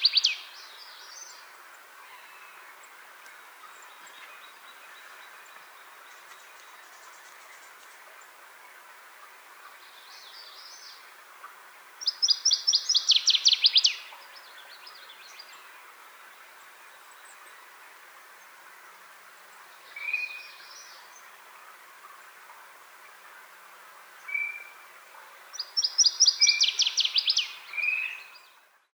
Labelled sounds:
Northern Waterthrush (Parkesia noveboracensis)
- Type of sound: song